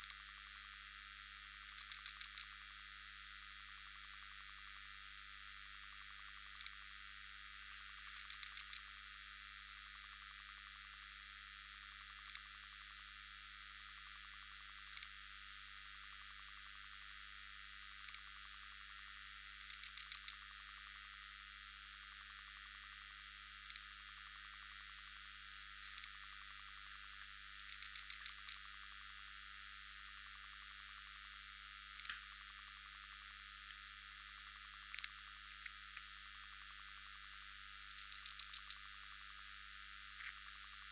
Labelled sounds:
Dodecanese Bright Bush-cricket (Poecilimon deplanatus)
- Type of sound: calling song